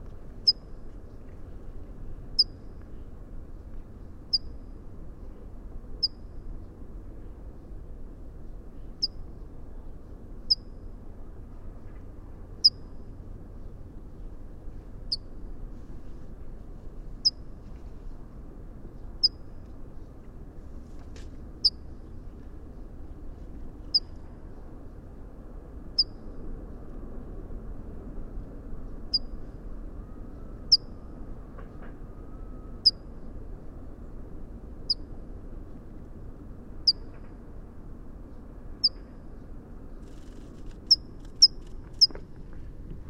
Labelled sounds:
California Towhee (Melozone crissalis)
- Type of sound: call
- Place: LA MISION, Ensenada, Baja California, Mexico
- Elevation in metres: 0
- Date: 2016-10-24 10:00